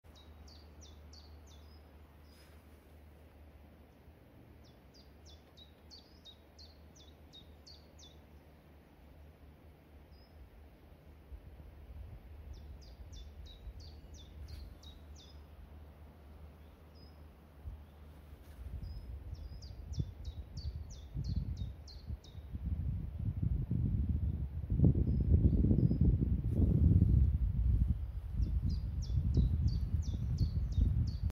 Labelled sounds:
Short-toed Treecreeper (Certhia brachydactyla)
- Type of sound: call
- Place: Kullen, Höganäs Municipality, Skåne län, Sweden
- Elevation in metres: 40
- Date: 2020-05-06 10:30
- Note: Only heard calling and seen briefly